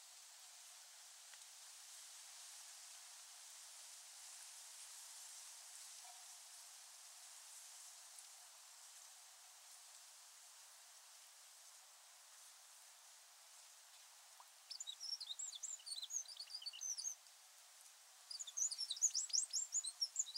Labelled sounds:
Eurasian Wren (Troglodytes troglodytes)